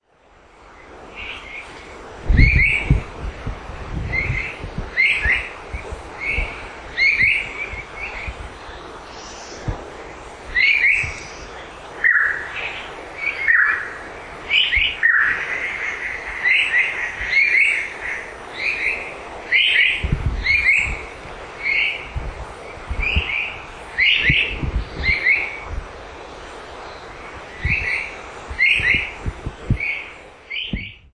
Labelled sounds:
Greater Necklaced Laughingthrush (Pterorhinus pectoralis)
- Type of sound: call
- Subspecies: picticollis
- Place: Heyuan, Guangdong, China
- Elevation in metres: 420
- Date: 2013-08-02 08:30